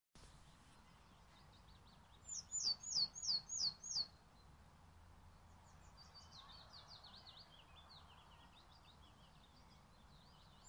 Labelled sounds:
Willow Tit (Poecile montanus)
- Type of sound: song
- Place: Upper Burnall Woods, County Durham, England, United Kingdom
- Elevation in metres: 90
- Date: 2023-04-23 12:00
- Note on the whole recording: Bird feeding and singing alternately. File has been converted from mp4